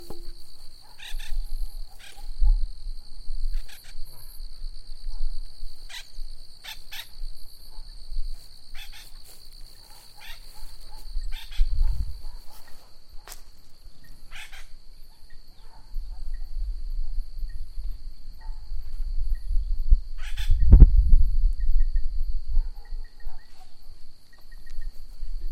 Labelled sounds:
Acorn Woodpecker (Melanerpes formicivorus)
- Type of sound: call, song
- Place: Santa Rosa de Osos, Antioquia, Colombia
- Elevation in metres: 2700
- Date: 2016-04-14 17:30
- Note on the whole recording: A male was foraging close to edge of a andean forest fragment. Some agressive interactions were noted especially with conspecifics. These included short flies and threatened postures. Recording distance was 4 meters